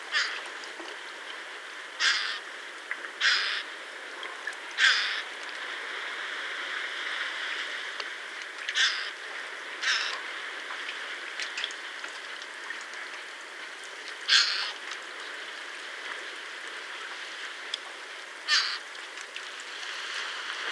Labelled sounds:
Audouin's Gull (Ichthyaetus audouinii)
- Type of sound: call, deep calls
- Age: adult
- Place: Santa-Maria-Poggio, Haute-Corse, Corse, France
- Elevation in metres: 0
- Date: 2019-04-11 08:00